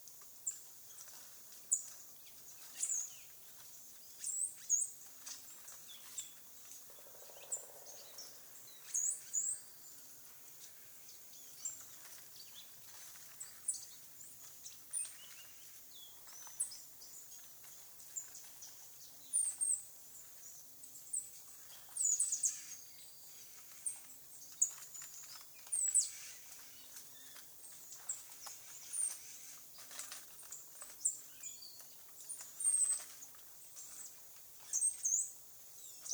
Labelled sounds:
Tufted Titmouse (Baeolophus bicolor)
- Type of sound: call